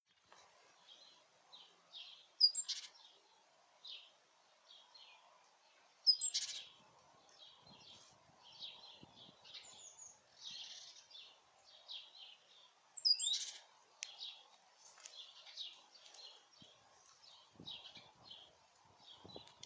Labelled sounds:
Great Tit (Parus major)
- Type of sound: call
- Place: Railway near Sadowa, Leszno, wielkopolskie, Poland
- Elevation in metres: 110
- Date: 2019-04-02 19:00
- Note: Sunset, clear and windy. Bird calling from a vine on a fence after being flushed when I opened the door to my garden. High-pass filter 12db 1000Hz